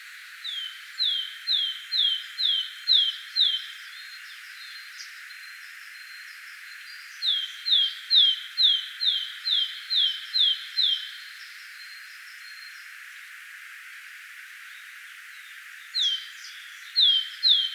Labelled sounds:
Willow Tit (Poecile montanus)
- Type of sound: song
- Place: Rechka Mishiha village at Baikal Ringing Station, Tankhoy, Irkutsk, Russian Federation
- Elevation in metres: 461
- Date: 2018-05-26 05:51